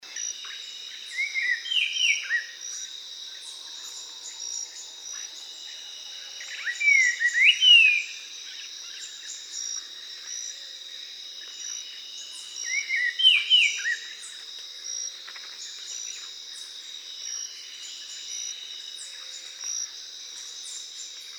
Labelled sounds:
Slate-colored Grosbeak (Saltator grossus)
- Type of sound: song
- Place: Serra dos Carajás. Grota Funda road, Brazil
- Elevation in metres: 240
- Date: 2005-10-28 06:30
- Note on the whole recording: terra firme forest - in canopy